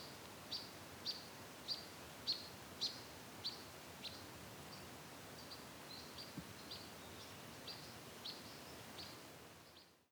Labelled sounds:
European Pied Flycatcher (Ficedula hypoleuca)
- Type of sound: call